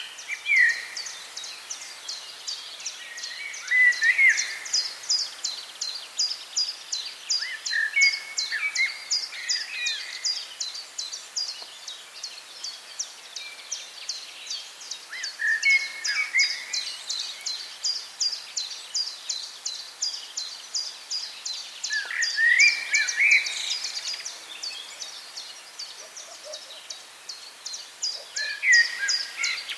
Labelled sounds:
Common Blackbird (Turdus merula)
- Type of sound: song